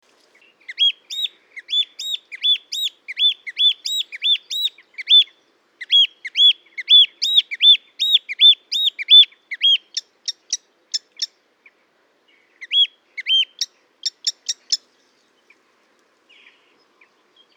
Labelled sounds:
Icterine Warbler (Hippolais icterina)
- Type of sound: song
- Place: Sashul, Knokke-Heist, West-Vlaanderen, Belgium
- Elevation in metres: 10
- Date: 2020-06-12